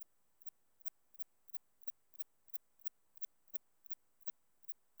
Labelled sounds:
Spiny-legged Bush-cricket (Antaxius spinibrachius)
- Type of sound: calling song
- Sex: male
- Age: adult
- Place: (Madrid) Alto de Navocerrada, 12 july 2019 loc 1, Spain
- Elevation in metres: 1850
- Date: 2019-07-21 02:35
- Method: studio recording